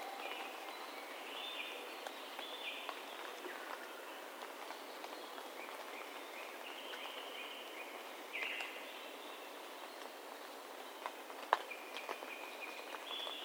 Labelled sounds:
Tawny Owl (Strix aluco)
- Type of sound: song